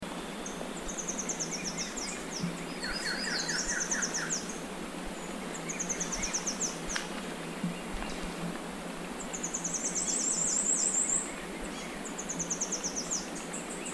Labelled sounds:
Guira Tanager (Hemithraupis guira)
- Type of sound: song
- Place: Monte Alegre, Telêmaco Borba, Paraná, Brazil
- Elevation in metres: 850
- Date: 2011-10-14 07:00
- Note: FNJV 29930 - Casa da Floresta